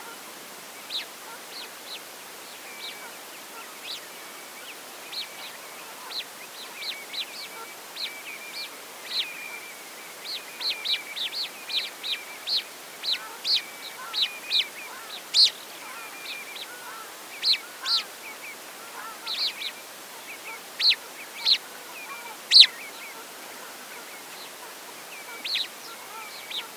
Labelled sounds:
Richard's Pipit (Anthus richardi)
- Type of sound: flight call
- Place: Ikh Tashgay, Dornod, Mongolia
- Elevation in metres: 700
- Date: 2019-07-22 05:30
- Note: small group in flight